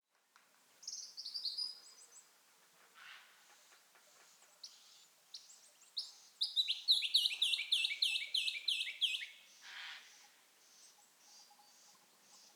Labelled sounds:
Western Rock Nuthatch (Sitta neumayer)
- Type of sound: call, song
- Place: Sanlica köyü, Mersin, Turkey
- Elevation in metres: 900
- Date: 2020-12-18 10:15
- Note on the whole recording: Stereo recording. High-pass filtered (1000Hz, 6dB). d100 + clippy em172 stereo